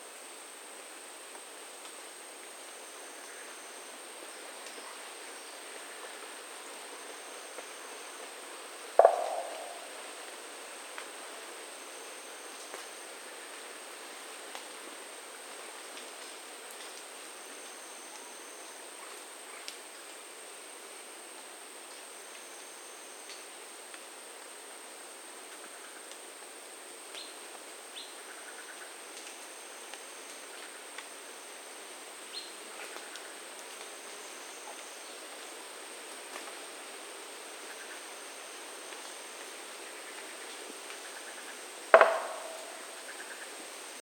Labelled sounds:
Red-necked Woodpecker (Campephilus rubricollis)
- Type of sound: display knock